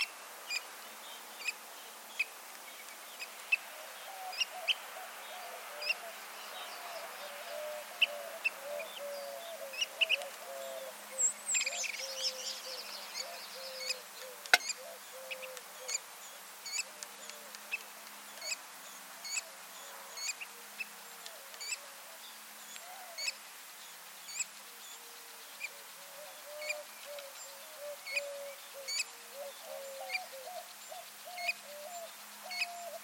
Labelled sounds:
Ash-throated Flycatcher (Myiarchus cinerascens)